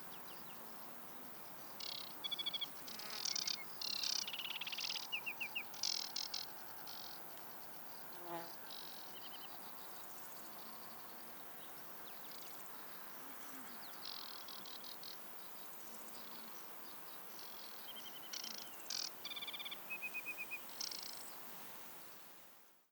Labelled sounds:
Aquatic Warbler (Acrocephalus paludicola)
- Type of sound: song